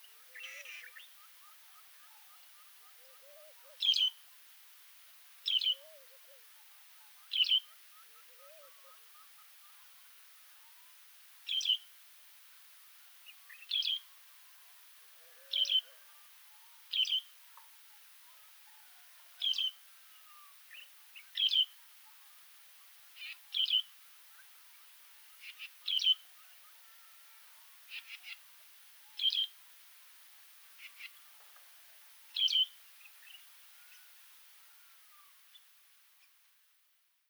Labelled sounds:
Great Grey Shrike (Lanius excubitor)